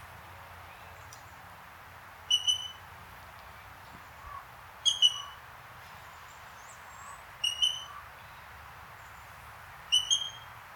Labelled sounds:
Virginia Rail (Rallus limicola)
- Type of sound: call